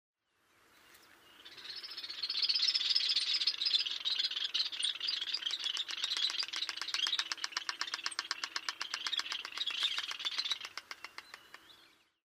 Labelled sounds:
Bogota Rail (Rallus semiplumbeus)
- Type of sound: song
- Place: Guasca wetlands, Cundinamarca, Colombia
- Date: 2021-11-27 08:00